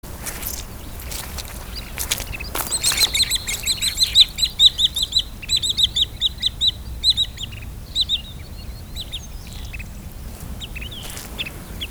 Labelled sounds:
Wood Sandpiper (Tringa glareola)
- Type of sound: flight call
- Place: Karaulbazar District, Bukhara Province, Uzbekistan
- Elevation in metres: 220
- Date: 2014-05-08 07:00